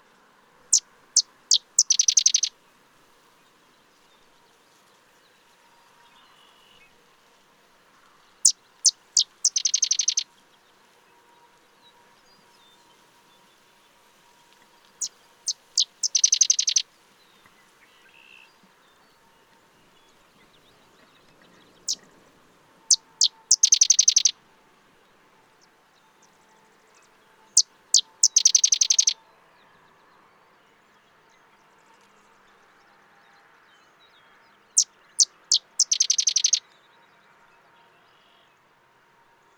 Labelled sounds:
Sedge Wren (Cistothorus stellaris)